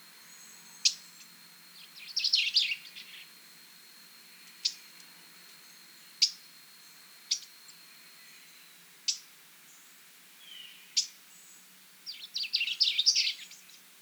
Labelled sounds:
Mourning Warbler (Geothlypis philadelphia)